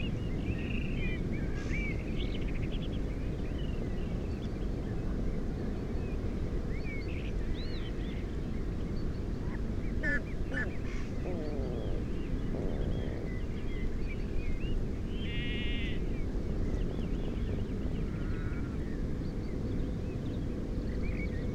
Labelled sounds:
Water Rail (Rallus aquaticus)